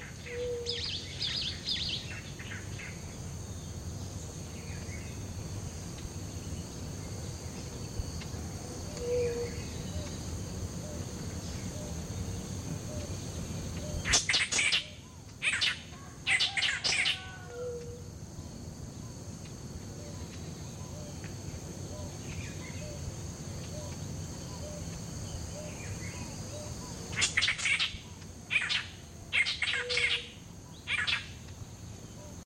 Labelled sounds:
Stripe-backed Wren (Campylorhynchus nuchalis)
- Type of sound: song